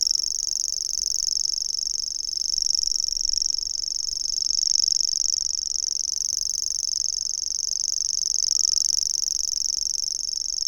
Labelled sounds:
Common Grasshopper Warbler (Locustella naevia)
- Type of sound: song